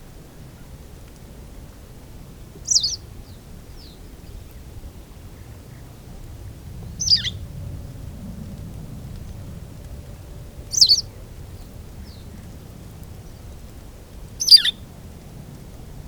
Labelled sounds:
White Wagtail (Motacilla alba)
- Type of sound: call